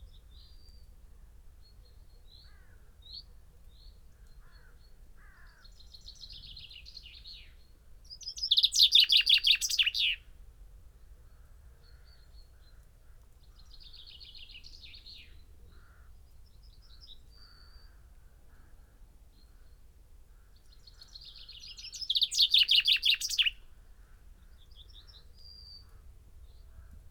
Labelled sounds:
Common Chaffinch (Fringilla coelebs)